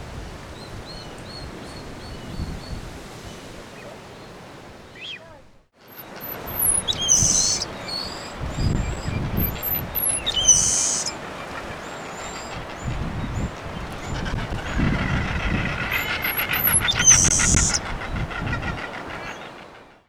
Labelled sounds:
Grey Warbler-Finch (Certhidea fusca)
- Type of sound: song